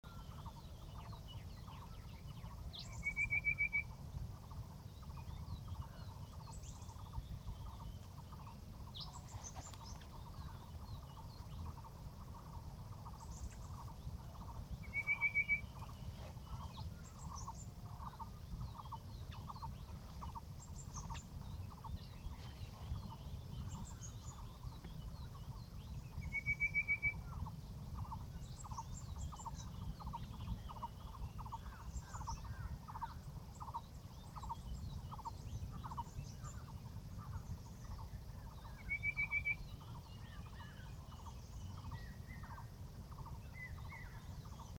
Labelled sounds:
Black-chinned Babbler (Cyanoderma pyrrhops)
- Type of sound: song
- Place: Shanti Stupa, Pokhara, Nepal
- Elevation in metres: 1200
- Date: 2017-04-10 07:45